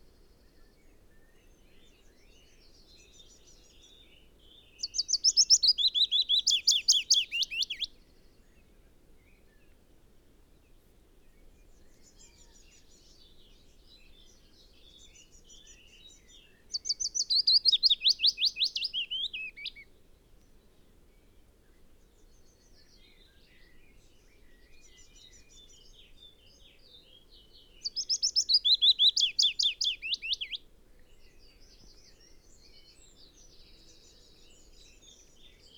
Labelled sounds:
Willow Warbler (Phylloscopus trochilus)
- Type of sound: song